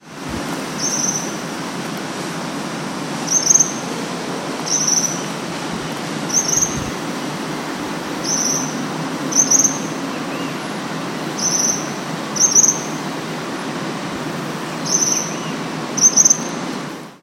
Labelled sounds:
Tropical Kingbird (Tyrannus melancholicus)
- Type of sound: song
- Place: Instituto Butantan, São Paulo city, São Paulo State, Brazil
- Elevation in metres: 750
- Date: 2012-12-08 09:00